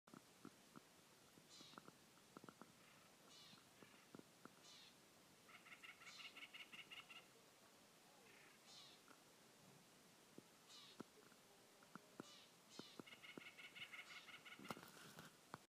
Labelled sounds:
House Wren (Troglodytes aedon)
- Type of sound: call
- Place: Pinery Canyon, Cochise County, Arizona, United States
- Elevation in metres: 1700
- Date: 2015-12-02 08:00